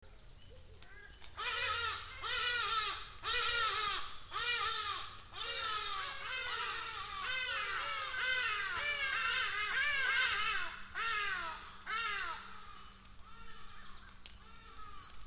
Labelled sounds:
Hadada Ibis (Bostrychia hagedash)
- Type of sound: flight call
- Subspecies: hagedash
- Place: Eshowe Guesthouse (near Eshowe), King Cetshwayo District Municipality, KwaZulu-Natal, South Africa
- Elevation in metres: 550
- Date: 2022-11-27 07:10
- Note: Not modified. Recorded from Dlinza Forest Aerial Boardwalk at Eshowe, in (a rather tiny patch of) primary rainforest